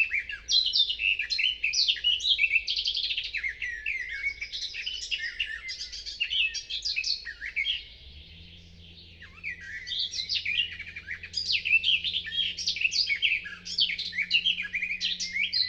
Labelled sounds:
Garden Warbler (Sylvia borin)
- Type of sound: song